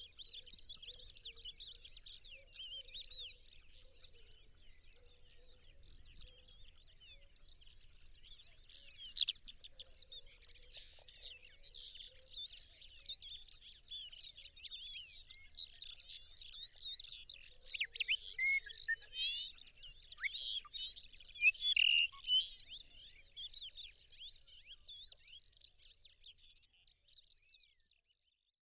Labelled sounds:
Dupont's Lark (Chersophilus duponti)
- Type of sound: song